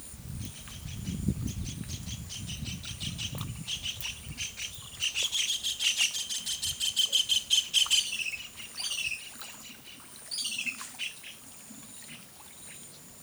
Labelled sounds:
White-throated Kingfisher (Halcyon smyrnensis)
- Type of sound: call
- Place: Song Phi Nong, Kaeng Krachan District, Phetchaburi, Thailand
- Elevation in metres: 110
- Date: 2023-11-24 09:56